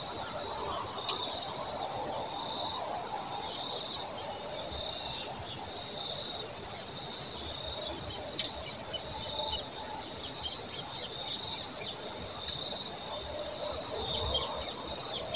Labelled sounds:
Blyth's Reed Warbler (Acrocephalus dumetorum)
- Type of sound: alarm call